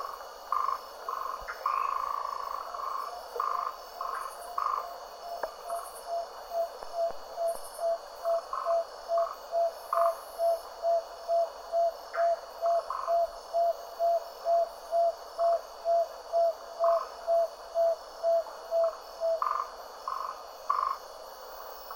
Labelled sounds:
Tawny-bellied Screech Owl (Megascops watsonii)
- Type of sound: song